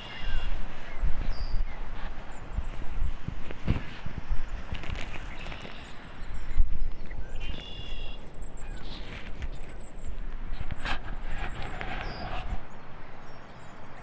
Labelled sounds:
Golden-crowned Kinglet (Regulus satrapa)